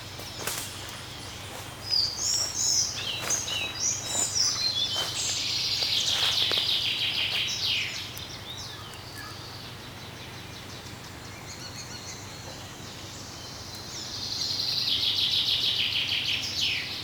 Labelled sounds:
Collared Flycatcher (Ficedula albicollis)
- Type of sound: song